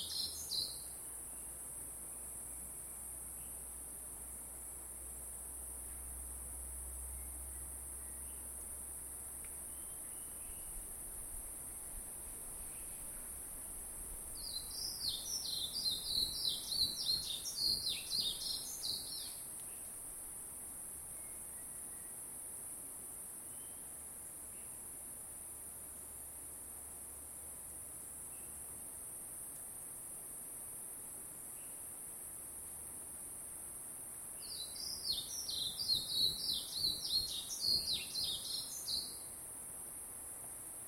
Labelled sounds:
Rose-bellied Bunting (Passerina rositae)
- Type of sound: song